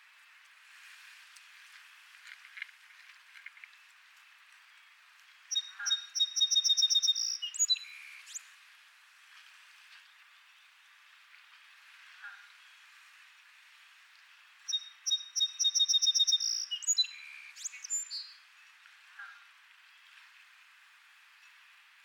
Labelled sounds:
Song Sparrow (Melospiza melodia)
- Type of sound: song